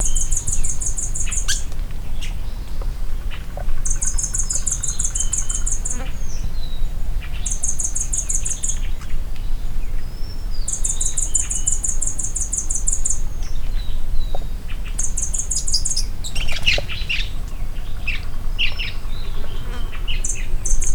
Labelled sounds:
Grey-headed Lovebird (Agapornis canus)
- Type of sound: call, flight call
- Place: Amoronjia-Orangéa, Diana, Antsiranana Province, Madagascar
- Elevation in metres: 80
- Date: 2021-02-27 16:50